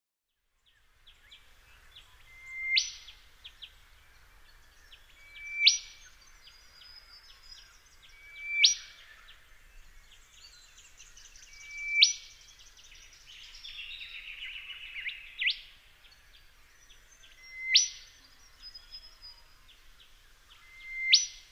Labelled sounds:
Rufous Whistler (Pachycephala rufiventris)
- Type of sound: song
- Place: Dunach Nature Conservation Reserve, Victoria, Australia
- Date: 2023-10-14 07:00